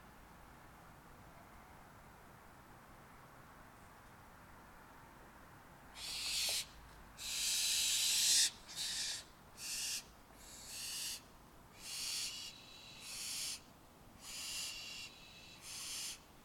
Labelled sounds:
Western Barn Owl (Tyto alba)
- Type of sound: begging call, hatchling or nestling
- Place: Leszno (near Lipno), Leszno, Wielkopolskie, Poland
- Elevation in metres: 100
- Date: 2021-10-31 05:40